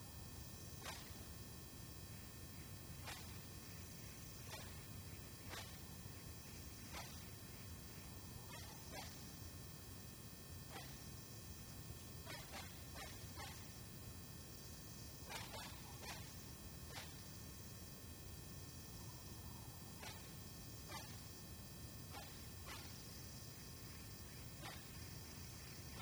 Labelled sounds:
Halmahera Paradise-crow (Lycocorax pyrrhopterus)
- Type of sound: call